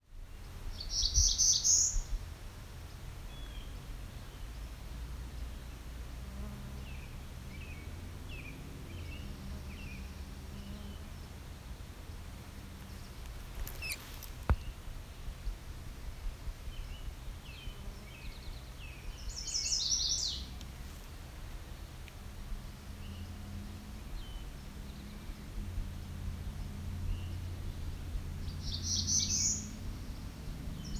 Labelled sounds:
Black-throated Blue Warbler (Setophaga caerulescens)
- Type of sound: song
- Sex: male
- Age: adult
- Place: Mt Pisgah Campground, Haywood Cty, North Carolina, United States
- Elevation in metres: 1500
- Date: 2020-06-23 7:30